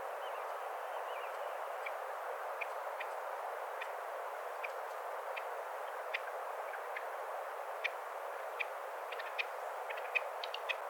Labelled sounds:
Rock Partridge (Alectoris graeca)
- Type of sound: song